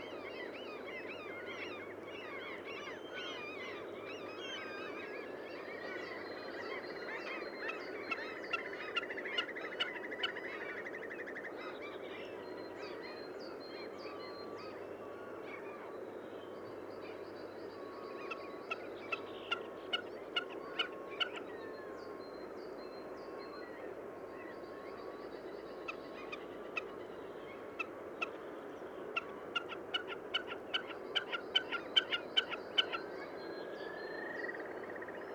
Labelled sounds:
Common Snipe (Gallinago gallinago)